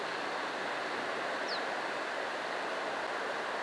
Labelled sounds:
Lapland Longspur (Calcarius lapponicus)
- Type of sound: nocturnal flight call
- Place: Île-de-Sein, Finistère, Bretagne, France
- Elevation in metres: 0
- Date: 2021-09-22 01:00